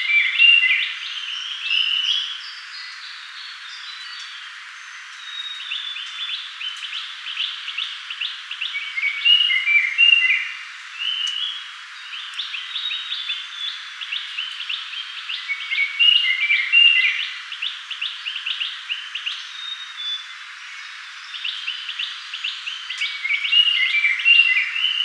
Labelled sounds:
Dapple-throat (Arcanator orostruthus)
- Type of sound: song